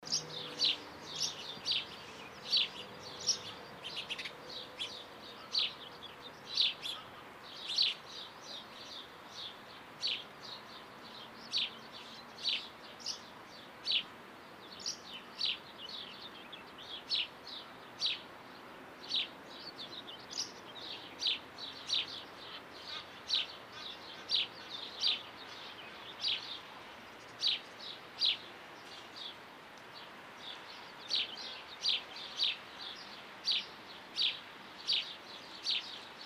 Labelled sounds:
House Sparrow (Passer domesticus)
- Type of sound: call
- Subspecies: domesticus
- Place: Meinerswijk, Arnhem, Netherlands
- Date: 2010-05-29 10:03